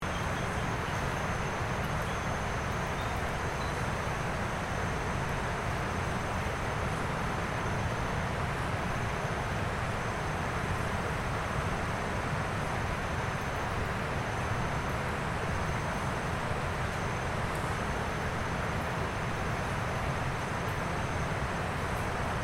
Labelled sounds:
Olive Sunbird (Cyanomitra olivacea)
- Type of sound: song
- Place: Mbam et Djerem National Park, WCS research station for Chimpanzee studies, near river bank, Cameroon
- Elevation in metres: 750
- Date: 2019-03-04 17:30
- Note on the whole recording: Male heard on forest edge near the river probably from understory. Recording distance was perhpas 20 meters